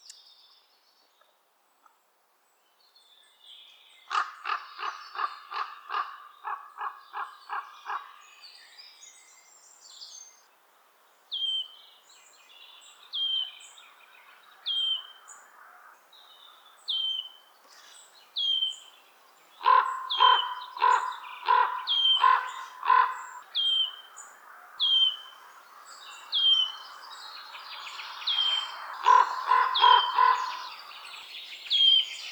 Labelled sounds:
Northern Raven (Corvus corax)
- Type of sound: song